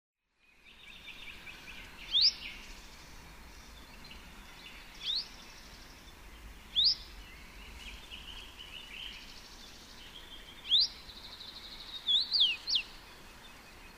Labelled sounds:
Common Rosefinch (Carpodacus erythrinus)
- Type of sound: song and call
- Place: Sharyn river hunting cabins, Kazakhstan
- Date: 2023-05-20 05:30